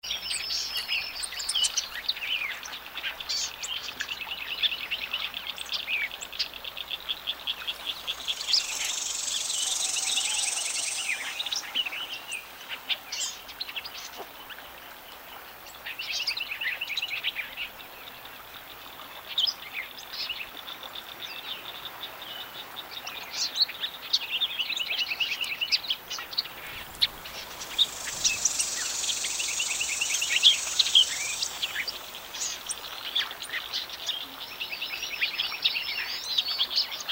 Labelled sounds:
White-eyed Vireo (Vireo griseus)
- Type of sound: song
- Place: Garner State Park, Uvalde Co., Texas, United States
- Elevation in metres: 420
- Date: 2013-06-28 16:00